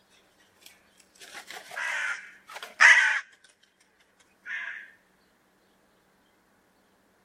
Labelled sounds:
Hooded Crow (Corvus cornix)
- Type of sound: call, flight call
- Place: Berlin-Kreuzberg, Germany
- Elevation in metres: 40
- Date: 2022-06-22 09:00